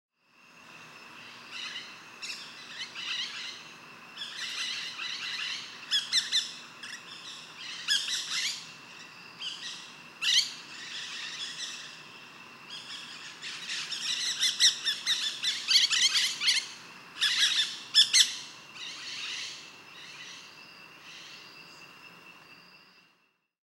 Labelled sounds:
Painted Parakeet (Pyrrhura picta)